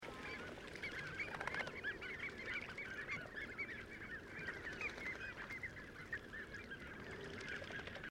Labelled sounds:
Red Knot (Calidris canutus)
- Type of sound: call
- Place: Great Britain (near Kilnsea), East Riding of Yorkshire, England, United Kingdom
- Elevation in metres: 0
- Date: 2019-09-29 08:30